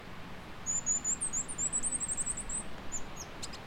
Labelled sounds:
Goldcrest (Regulus regulus)
- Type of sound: call
- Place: Val d'Aran (near Baqueira), Lérida, Cataluña, Spain
- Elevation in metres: 1800
- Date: 2022-08-22 10:00